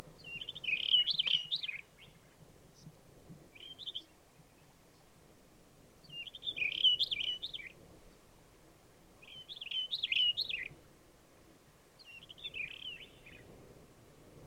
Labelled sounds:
White-crowned Wheatear (Oenanthe leucopyga)
- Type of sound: song
- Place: Tata, Souss Massa, Morocco
- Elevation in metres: 500
- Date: 2019-02-03 07:40